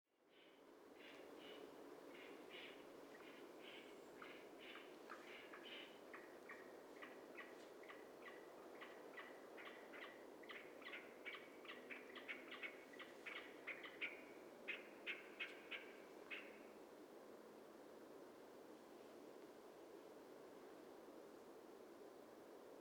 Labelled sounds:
Barbary Partridge (Alectoris barbara)
- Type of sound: song
- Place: Chio, Tenerife, Canarias, Spain
- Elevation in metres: 700
- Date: 2016-12-25 14:47